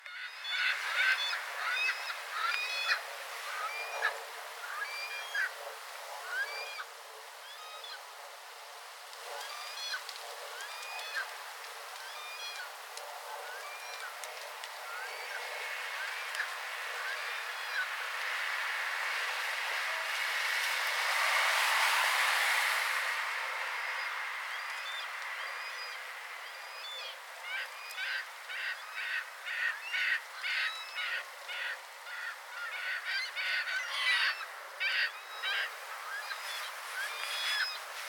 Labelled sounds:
Ring-billed Gull (Larus delawarensis)
- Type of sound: Long Call, call
- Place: South Amboy, Middlesex County, New Jersey, United States
- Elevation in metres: 0
- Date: 2019-11-22 10:00